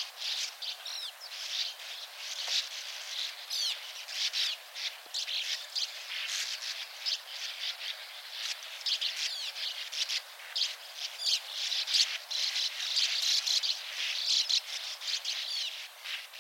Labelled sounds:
Sand Martin (Riparia riparia)
- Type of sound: flight call